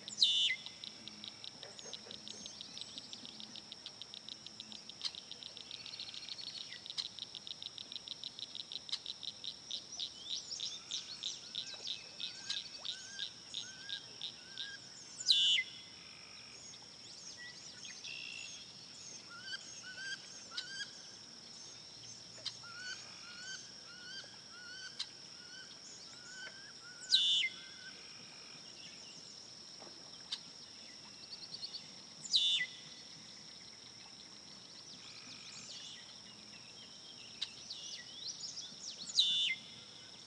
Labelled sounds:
Red-winged Blackbird (Agelaius phoeniceus)
- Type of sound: alarm call